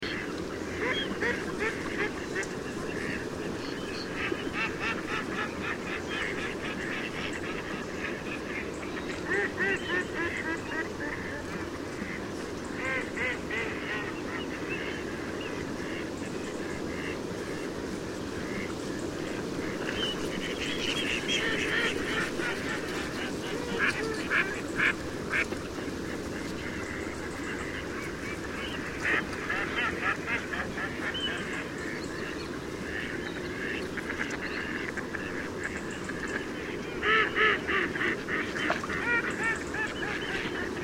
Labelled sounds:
Mallard (Anas platyrhynchos)
- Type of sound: call
- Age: adult
- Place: Birieux, Ain, Auvergne-Rhône-Alpes, France
- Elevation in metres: 280
- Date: 2019-10-20 08:30